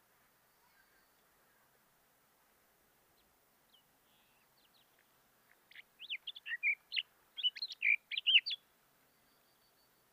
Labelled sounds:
Sage Thrasher (Oreoscoptes montanus)
- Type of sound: song